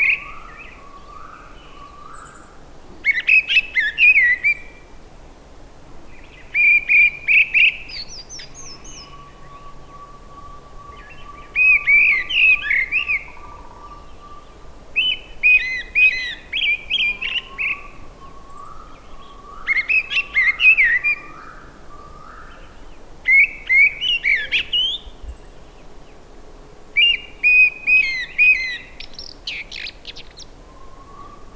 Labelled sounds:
Grey-winged Blackbird (Turdus boulboul)
- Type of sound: song